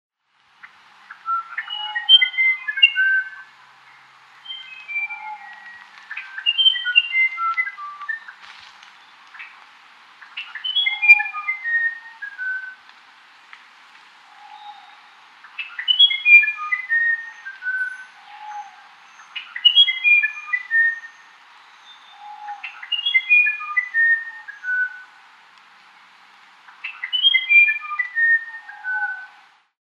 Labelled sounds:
Musician Wren (Cyphorhinus arada)
- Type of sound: song
- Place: Rio Grande area, Bolivar, Venezuela
- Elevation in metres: 100
- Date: 2002-07-23 09:30
- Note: ID certainty 100%. (Archiv. tape 151 side B track 9 seq. A)